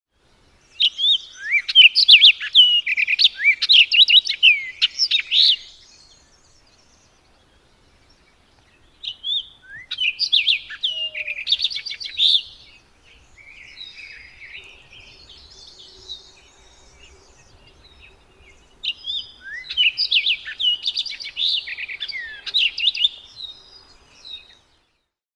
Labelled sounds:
Orchard Oriole (Icterus spurius)
- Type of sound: song
- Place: Bellamy River Preserve, Strafford Co., New Hampshire, United States
- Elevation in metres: 6
- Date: 2010-05-20 7:20